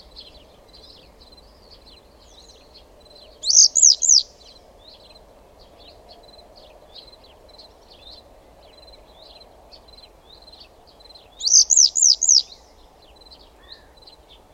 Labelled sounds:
Western Yellow Wagtail (Motacilla flava)
- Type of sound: song